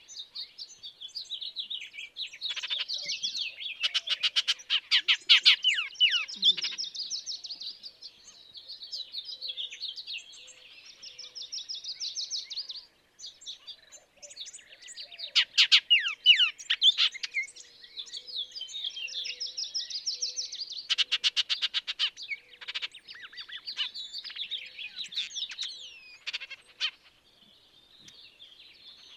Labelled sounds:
Bullock's Oriole (Icterus bullockii)